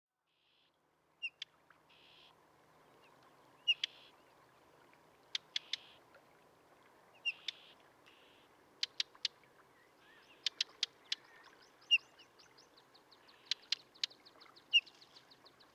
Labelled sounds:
Whinchat (Saxicola rubetra)
- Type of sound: alarm call
- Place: Kråks skjutfält, Karlsborg, Västergötland, Sweden
- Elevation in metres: 100
- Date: 2015-07-01 20:50